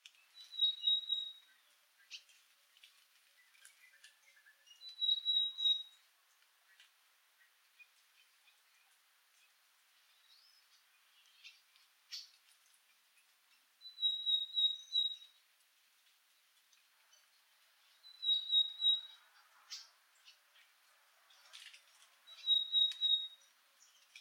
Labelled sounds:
Red-cheeked Wattle-eye (Platysteira blissetti)
- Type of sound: song
- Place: Libassa Ecolodge, Margibi, Liberia
- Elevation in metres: 10
- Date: 2016-10-02 09:45